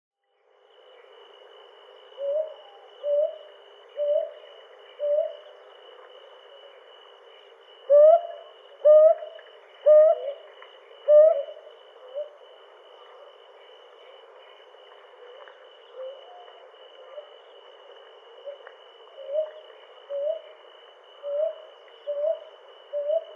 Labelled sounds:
Hume's Hawk-Owl (Ninox obscura)
- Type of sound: song
- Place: Road to Chidya Tapu, South Andaman County, Andaman and Nicobar Islands, India
- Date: 2017-04-21 19:00